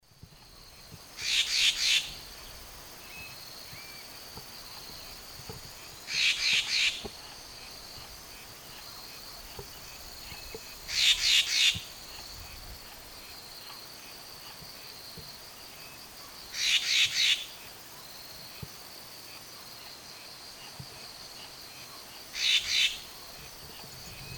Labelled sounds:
Racket-tailed Treepie (Crypsirina temia)
- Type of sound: call
- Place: Bach Ma, area outside NP, Vietnam
- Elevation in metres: 20
- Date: 2013-02-20 00:00